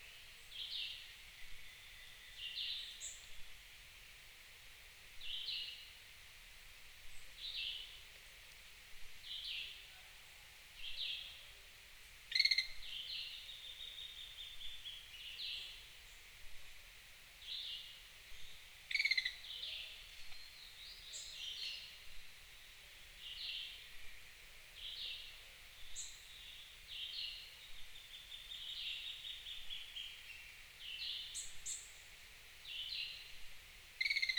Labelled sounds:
Eye-ringed Tody-Tyrant (Hemitriccus orbitatus)
- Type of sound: call